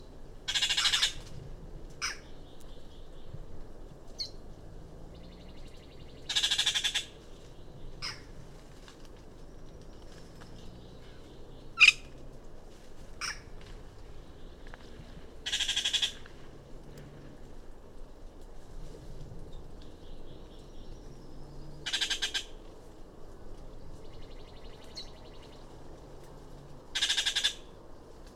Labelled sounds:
Yucatan Jay (Cyanocorax yucatanicus)
- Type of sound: song
- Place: Chemuyil predio el venado Tulum, Quintana Roo, Mexico
- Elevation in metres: 10
- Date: 2018-12-05 10:00